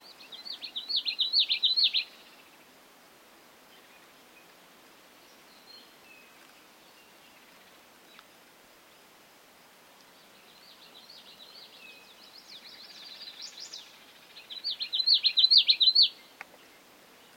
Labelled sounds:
Common Yellowthroat (Geothlypis trichas)
- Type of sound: song
- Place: Burrillville, Providence County, Rhode Island, United States
- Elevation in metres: 160
- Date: 2014-06-30 15:00
- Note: Canon EOS Rebel T3i built-in mic. Habitat: Successional habitat, recently logged land. Undergrowth including Blackberry, Witch-hazel, and various heath plants. Sparse tall trees. Behavior: Singing and foraging fervently. Adult male plumage. Conditions: Sunny, 80 degrees F, strong wind which was filtered out of recording